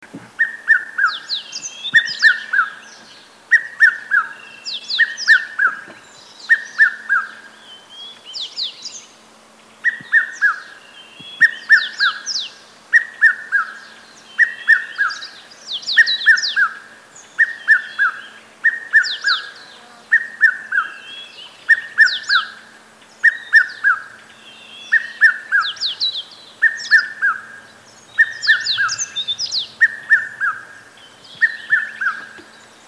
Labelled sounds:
Red-chested Cuckoo (Cuculus solitarius)
- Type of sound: song
- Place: Near Skukuza Camp, Kruger National Park, South Africa
- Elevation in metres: 275
- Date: 2011-10-25